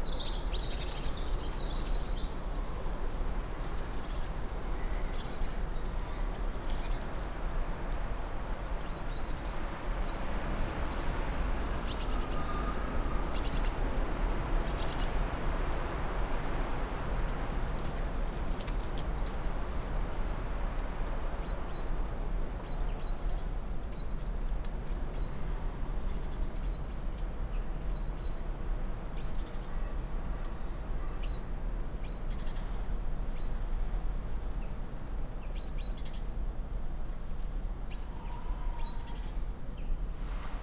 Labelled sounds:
Long-tailed Tit (Aegithalos caudatus)
- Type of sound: call